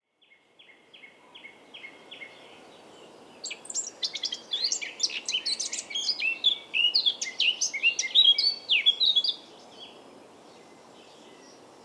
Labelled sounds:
Eurasian Blackcap (Sylvia atricapilla)
- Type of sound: song
- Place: Gmina Wyry (near Wyry), Powiat mikołowski, Śląskie, Poland
- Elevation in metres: 280
- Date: 2021-05-09 07:33
- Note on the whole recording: A cluster of trees in a field. ME 66, Tascam DR-100 MK III